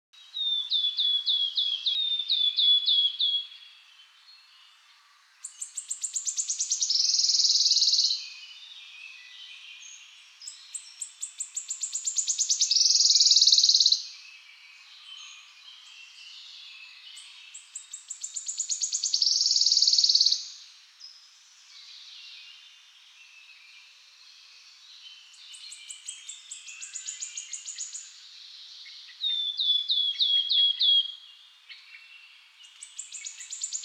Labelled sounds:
Wood Warbler (Phylloscopus sibilatrix)
- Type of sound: song
- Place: NSG Seeholz (near Dießen am Ammersee), Landsberg/L., Oberbayern, Bayern, Germany
- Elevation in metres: 550
- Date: 2013-05-18 06:25
- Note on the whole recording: In the beech area of this little protected forest the Warbler combines its whizzling strophes (Schwirrstrophen) with strophes of soft whistle tones (weichen Flötenstrophen). It seems to be typical for this area, that Wood Warblers very often sing this combination. → XC318108 (the date of March 18. in the first line above is a mistake, correct is May 18.)